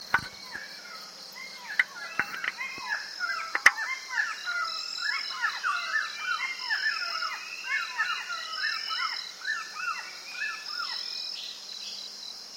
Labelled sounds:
Helmeted Friarbird (Philemon buceroides)
- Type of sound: song
- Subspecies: neglectus
- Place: Subo, Apui, Alor, Indonesia
- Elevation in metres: 1000
- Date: 2009-12-04 08:00